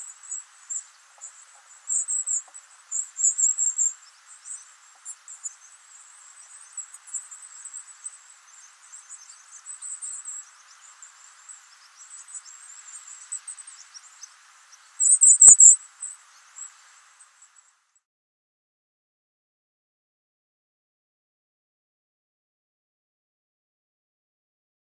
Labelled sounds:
Goldcrest (Regulus regulus)
- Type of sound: call